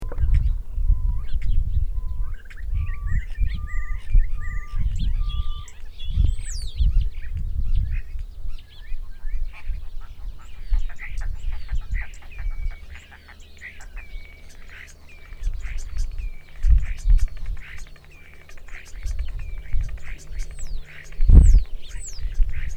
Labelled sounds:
Common Starling (Sturnus vulgaris)
- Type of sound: imitation, song
- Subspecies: zetlandicus
- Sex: male
- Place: Shop (near Virkie), Shetland Islands, Scotland, United Kingdom
- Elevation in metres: 20
- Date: 2020-04-20 15:00
- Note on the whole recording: Duet by what appeared to be two males (both had blue-grey at base of bill), includes mimicry of Curlew, Fulmar, Pied Wagtail and Herring Gull